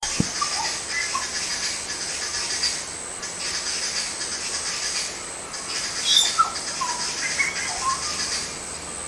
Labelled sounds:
Band-backed Wren (Campylorhynchus zonatus)
- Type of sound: song
- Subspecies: brevirostris
- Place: Reserva Natural Cañon del Río Claro “ El Refugio”, Antioquia, Colombia
- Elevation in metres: 440
- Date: 2018-07-24 10:28